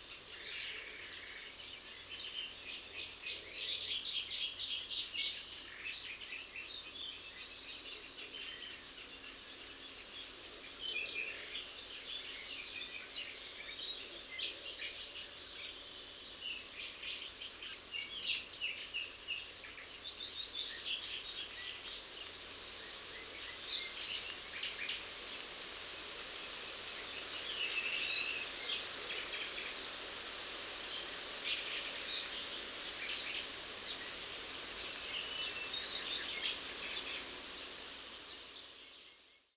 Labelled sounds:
Eurasian Penduline Tit (Remiz pendulinus)
- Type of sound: call